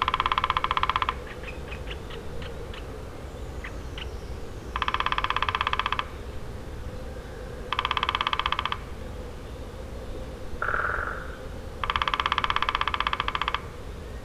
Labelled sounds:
Lesser Spotted Woodpecker (Dryobates minor)
- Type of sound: drumming